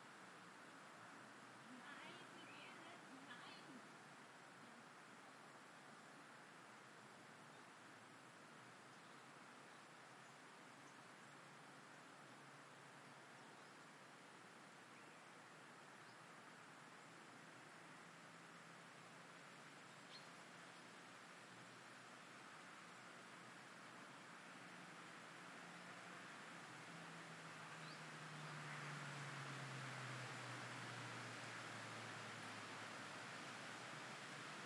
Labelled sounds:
Common Buzzard (Buteo buteo)
- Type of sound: flight call